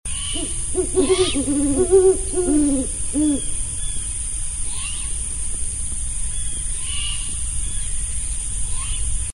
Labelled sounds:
Great Horned Owl (Bubo virginianus)
- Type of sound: begging call
- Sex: female, male, uncertain
- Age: adult, nestling
- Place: Ramer, Montgomery County, Alabama, United States
- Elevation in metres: 110
- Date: 2017-07-11 19:21
- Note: Normalized. Adult pair observed from road. Both individuals can be heard along with the pleadings sounds of young. In tree line along road near pasture area